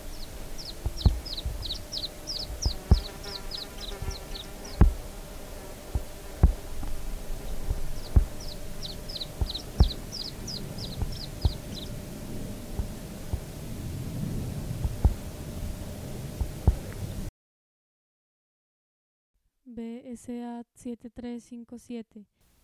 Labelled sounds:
Glossy Flowerpiercer (Diglossa lafresnayii)